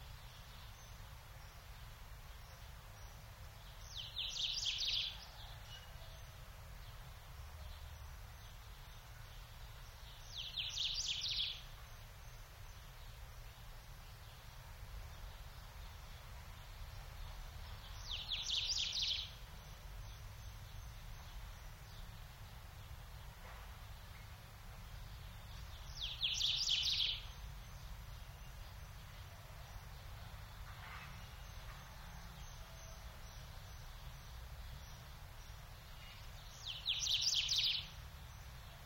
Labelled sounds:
House Bunting (Emberiza sahari)
- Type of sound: song